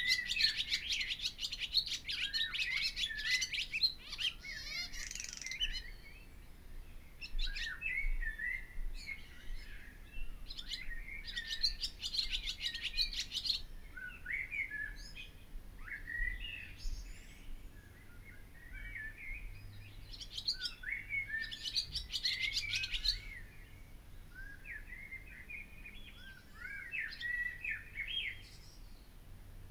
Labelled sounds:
Barn Swallow (Hirundo rustica)
- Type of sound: song